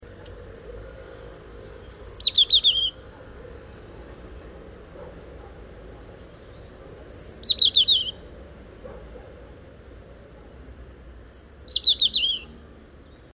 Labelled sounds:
European Robin (Erithacus rubecula)
- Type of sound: song, Some repetitive strophes
- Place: Genoa (near Genova), Città Metropolitana di Genova, Liguria, Italy
- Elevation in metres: 140
- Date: 2023-11-05 17:30